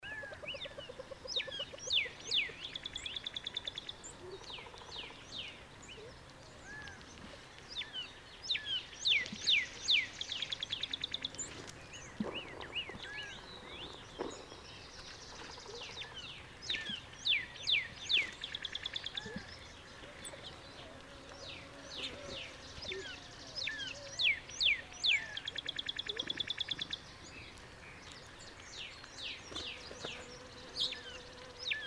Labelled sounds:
Gambel's Quail (Callipepla gambelii)
- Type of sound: soft calls
- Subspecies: gambelii
- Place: Portal, Arizona, United States
- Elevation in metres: 1400
- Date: 2015-04-27 07:51
- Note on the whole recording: very soft whoop, cluck, guttural type calls from a male at close range; fairly constant the first ninety seconds; stronger series right at the start and after 2:16 and 2:43